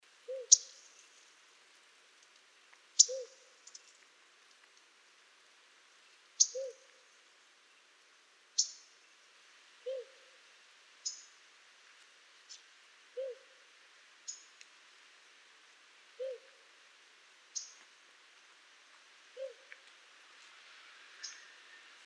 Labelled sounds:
Rose-bellied Bunting (Passerina rositae)
- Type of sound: call
- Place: near Arriaga, Chiapas, Mexico
- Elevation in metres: 200
- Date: 2015-03-29 17:45